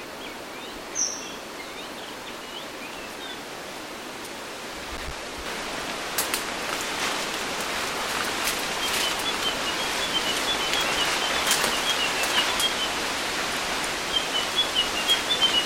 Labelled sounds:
Matinan Blue Flycatcher (Cyornis sanfordi)
- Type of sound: song